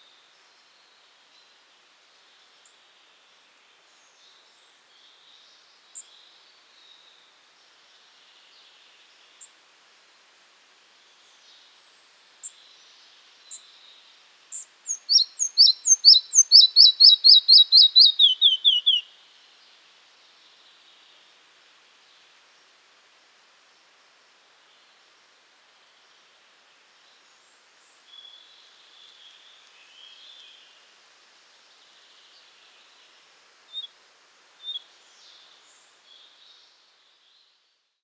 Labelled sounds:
Red-breasted Flycatcher (Ficedula parva)